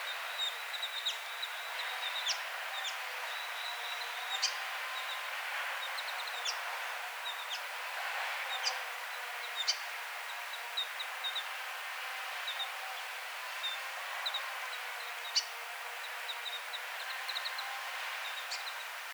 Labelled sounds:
Mountain Robin (Petroica bivittata)
- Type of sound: call